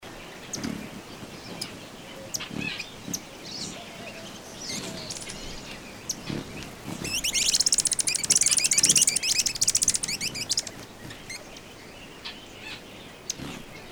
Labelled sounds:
Rivoli's Hummingbird (Eugenes fulgens)
- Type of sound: call
- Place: Portal, Arizona, United States
- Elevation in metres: 1400
- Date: 2011-05-13 09:05
- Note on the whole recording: interaction calls around a feeder; a good, loud, dramatic interaction at 0:06, a fairly good one near the end